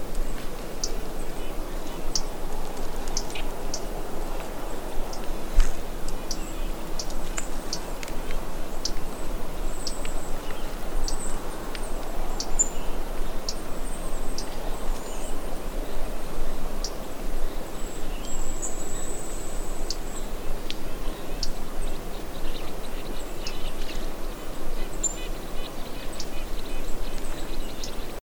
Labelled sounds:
MacGillivray's Warbler (Geothlypis tolmiei)
- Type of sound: call